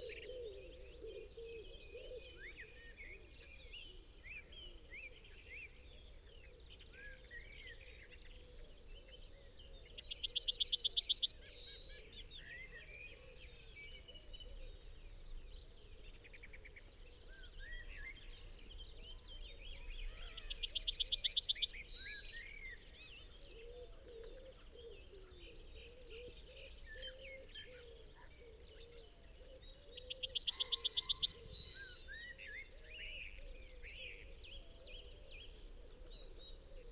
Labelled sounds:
Yellowhammer (Emberiza citrinella)
- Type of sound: song